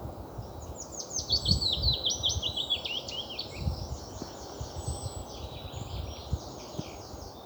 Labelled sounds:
Willow Warbler (Phylloscopus trochilus)
- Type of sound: song
- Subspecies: trochilus
- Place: Hambleton District (near Osmotherley), North Yorkshire, England, United Kingdom
- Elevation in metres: 260
- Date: 2023-06-09 09:49